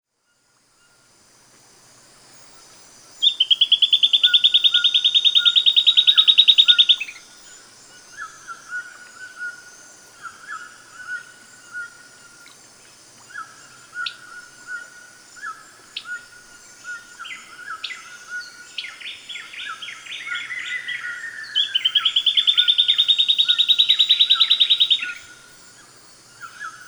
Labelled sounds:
Silvered Antbird (Sclateria naevia)
- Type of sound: call, song
- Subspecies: toddi
- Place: Cristalino Jungle Lodge, MT, Brazil
- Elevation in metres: 200
- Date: 2011-08-05 11:10
- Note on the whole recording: Natural vocalization. In dense tangle on water's edge